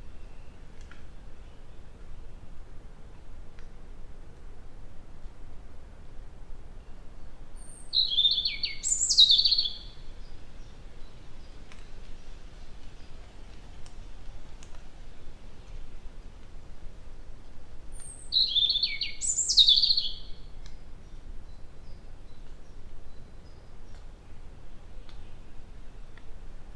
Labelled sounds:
European Robin (Erithacus rubecula)
- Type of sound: song